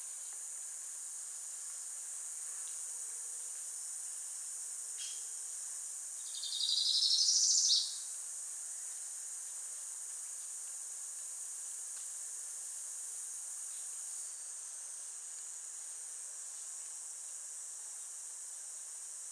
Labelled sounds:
Tropical Parula (Setophaga pitiayumi)
- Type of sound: song